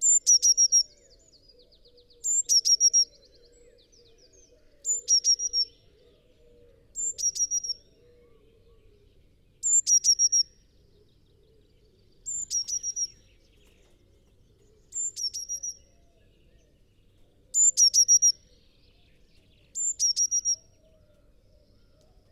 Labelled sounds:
Eurasian Blue Tit (Cyanistes caeruleus)